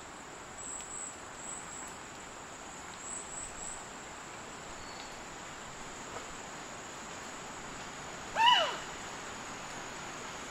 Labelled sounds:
Guianan Cock-of-the-rock (Rupicola rupicola)